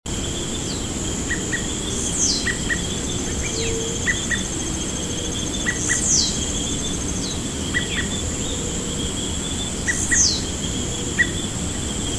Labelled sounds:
Northern White-fringed Antwren (Formicivora intermedia)
- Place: Isla de Tierra Bomba, Colombia
- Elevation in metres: 100
- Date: 1996-01-08